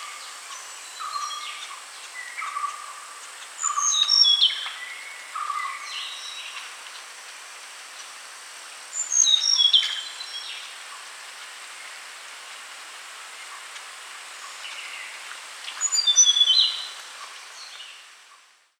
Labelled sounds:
Blue-throated Blue Flycatcher (Cyornis rubeculoides)
- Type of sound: song